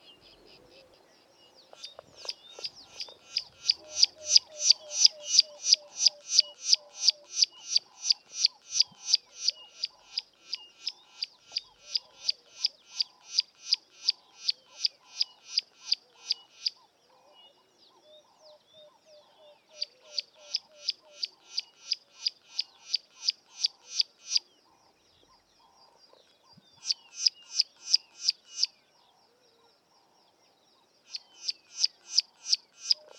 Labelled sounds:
Karoo Prinia (Prinia maculosa)
- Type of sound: song
- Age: adult
- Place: Aberdeen Plain (near Noagashoogte), Sarah Baartman District Municipality, Eastern Cape, South Africa
- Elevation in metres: 460
- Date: 2022-10-08 09:00
- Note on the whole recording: Karoo Prinia was singing from the top of a bush on a warm calm morning